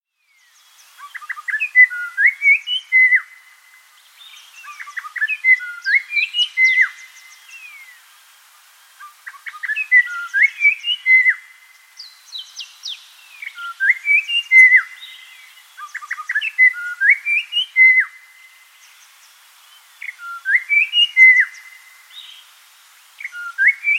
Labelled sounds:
Chorister Robin-Chat (Cossypha dichroa)
- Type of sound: song
- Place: Bathurst, South Africa
- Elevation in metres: 260
- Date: 2018-12-20 08:27
- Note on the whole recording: Calling from rivering vegetation, then going into mimicry of Southern Boubou call